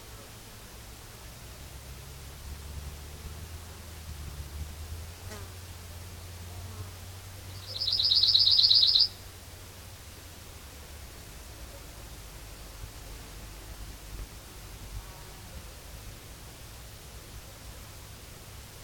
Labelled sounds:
Cirl Bunting (Emberiza cirlus)
- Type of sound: song